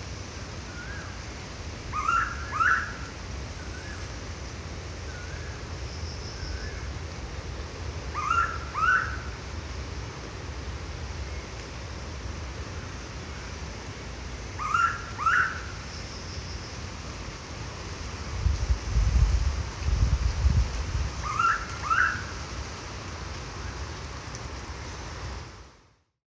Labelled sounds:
Mangrove Pitta (Pitta megarhyncha)
- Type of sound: call